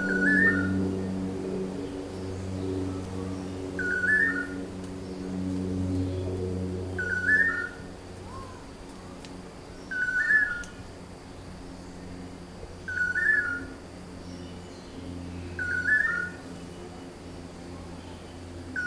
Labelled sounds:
Long-tailed Manakin (Chiroxiphia linearis)
- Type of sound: song